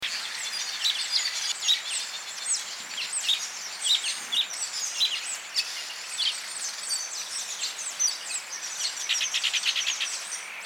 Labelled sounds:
Eastern Golden Weaver (Ploceus subaureus)
- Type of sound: call, song
- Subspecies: subaureus
- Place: Bonamanzi Game Park, KwaZulu-Natal, South Africa
- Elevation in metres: 70
- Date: 2019-11-07 14:30
- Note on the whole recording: A large colony in a reed bed that included a few Southern Masked Weavers, but these were not calling very much